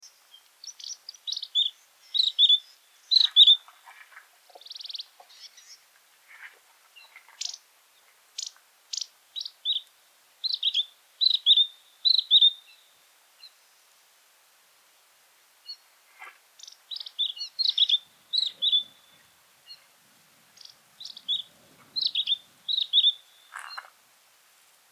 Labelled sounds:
Long-billed Crombec (Sylvietta rufescens)
- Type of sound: song
- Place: Karoopoort, R355, Western Cape, South Africa
- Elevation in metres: 750
- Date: 2018-12-15 06:12